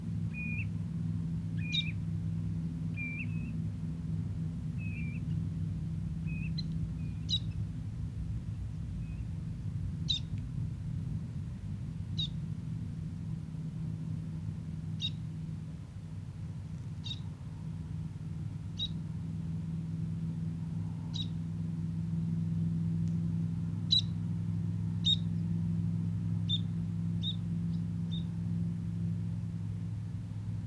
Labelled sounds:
Little Tern (Sternula albifrons)
- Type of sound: call
- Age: juvenile
- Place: Olhão, Olhão, Faro, Portugal
- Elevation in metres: 0
- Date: 2020-09-13 13:00